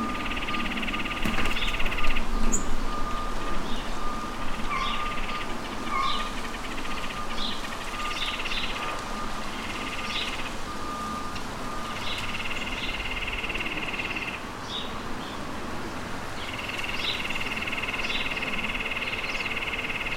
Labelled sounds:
Red-breasted Nuthatch (Sitta canadensis)
- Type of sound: near nest site Recorded on a Marantz PMD661 recorder using a Sennheiser ME66 microphone. playback-used:no